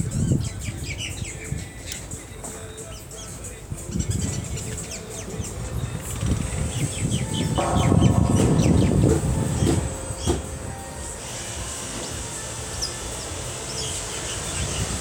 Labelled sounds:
Common Myna (Acridotheres tristis)